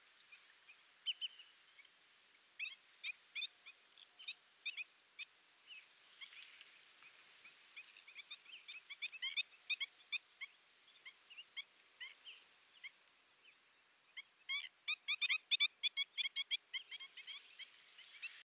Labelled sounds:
Black-winged Stilt (Himantopus himantopus)
- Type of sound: call